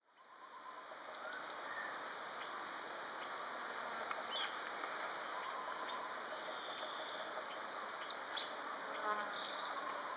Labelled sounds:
Fire-capped Tit (Cephalopyrus flammiceps)
- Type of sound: call, song
- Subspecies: olivaceus
- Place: Doi Lang West Slope, Doi Pha Hom Pok National Park, Fang, Chiang Mai, Thailand
- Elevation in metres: 1700
- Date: 2019-02-23 10:27
- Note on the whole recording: Same birds as XC459242 & XC463388